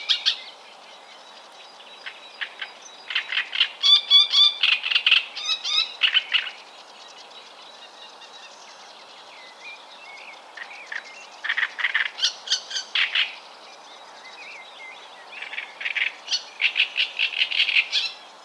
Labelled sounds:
Great Reed Warbler (Acrocephalus arundinaceus)
- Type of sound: song